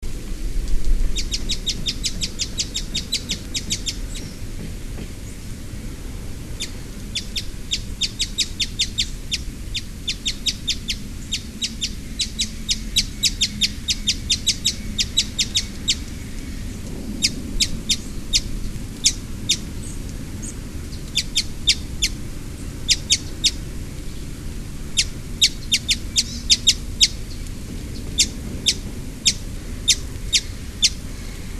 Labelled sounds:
Sombre Hummingbird (Eupetomena cirrochloris)
- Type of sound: call
- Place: Canto da Praia, Itapema, Santa Catarina, Brazil
- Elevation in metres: 90
- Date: 2010-05-03 07:30